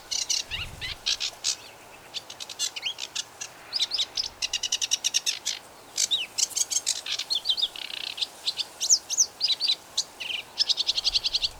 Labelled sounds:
Sedge Warbler (Acrocephalus schoenobaenus)
- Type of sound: song